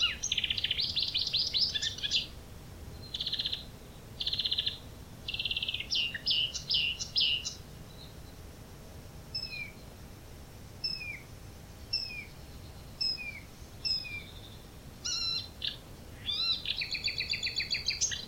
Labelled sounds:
Marsh Warbler (Acrocephalus palustris)
- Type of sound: song